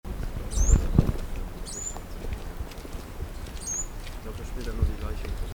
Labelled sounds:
Madeira Firecrest (Regulus madeirensis)
- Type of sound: song
- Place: Lombo Do Doutor, Madeira, Portugal
- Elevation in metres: 1000
- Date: 2022-04-13 11:51